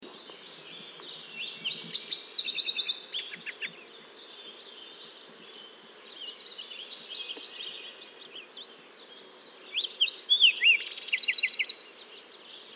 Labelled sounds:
Thick-billed Fox Sparrow (Passerella megarhyncha)
- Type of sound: song
- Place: Cat Creek Road, El Dorado County, California, United States
- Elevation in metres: 1700
- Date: 2015-06-26 07:57